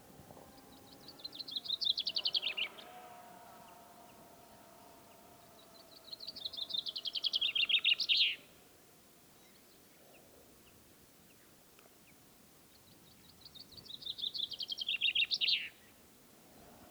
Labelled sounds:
Common Chaffinch (Fringilla coelebs)
- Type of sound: song
- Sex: male
- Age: adult
- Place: O Baixo Miño (near Torroña), Pontevedra, Galicia, Spain
- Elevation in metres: 460
- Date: 2024-03-19 12:30